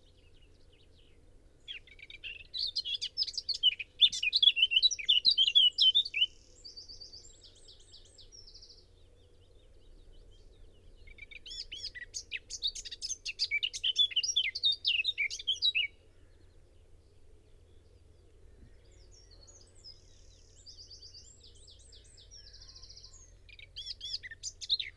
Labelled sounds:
Eurasian Blackcap (Sylvia atricapilla)
- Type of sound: song